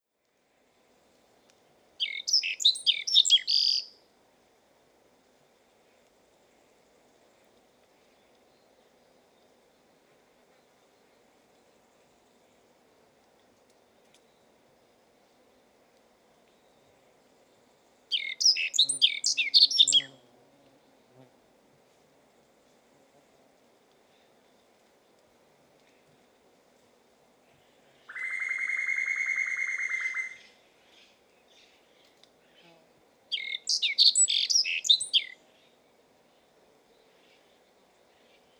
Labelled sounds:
Black-faced Bunting (Emberiza spodocephala)
- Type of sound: song
- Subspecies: spodocephala
- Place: Muraviovka Park, Russian Federation
- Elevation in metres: 120
- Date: 2016-06-19 14:00